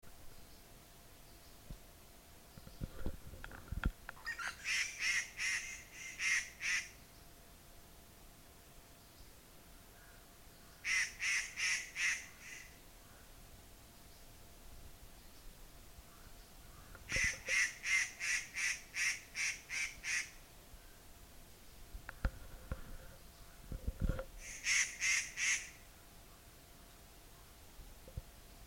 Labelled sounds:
Grey Treepie (Dendrocitta formosae)
- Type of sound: call
- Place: India Dehradun, Dehradun, Uttarakhand, India
- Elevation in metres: 600
- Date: 2012-12-28 11:30